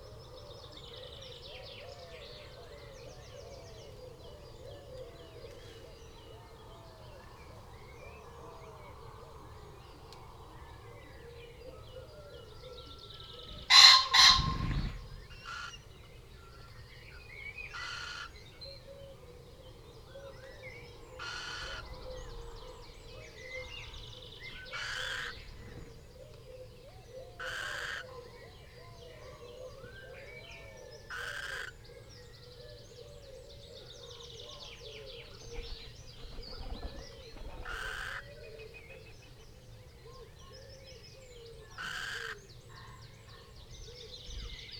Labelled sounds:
Little Owl (Athene noctua)
- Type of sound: call